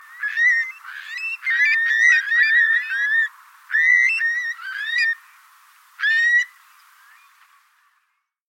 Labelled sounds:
Eurasian Curlew (Numenius arquata)
- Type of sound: flight call
- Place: Chablais de Cudrefin, VD, Switzerland
- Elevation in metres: 420
- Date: 2014-09-19 07:00